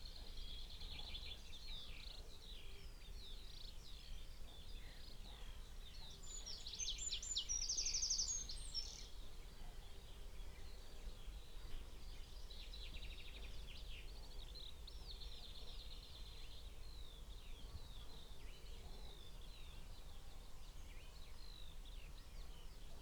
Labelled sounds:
Willow Warbler (Phylloscopus trochilus)